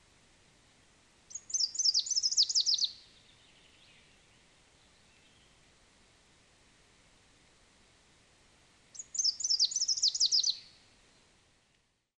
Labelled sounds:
Greenish Warbler (Phylloscopus trochiloides)
- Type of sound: song